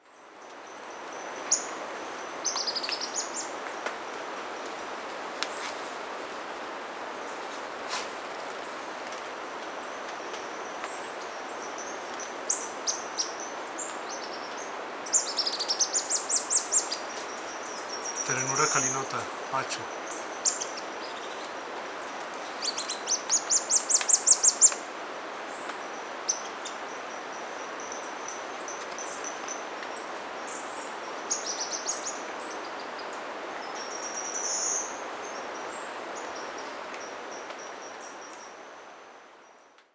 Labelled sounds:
Rufous-rumped Antwren (Euchrepomis callinota)
- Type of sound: call, song
- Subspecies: callinota
- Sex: male
- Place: Reserva Natural río Ñambí, Vereda el Barro, Altaquer, Barbacoas, Nariño., Colombia
- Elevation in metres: 1350
- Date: 2014-01-26 15:42
- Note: Male and female in mixed flock. Distance: 20 m to mic. ID accurancy: 0 %. Habitat: Subcanopy of low montane rain forest. Code: NAMBI _1443A. TASCAM DR 100 MKII with Sennheiser ME 66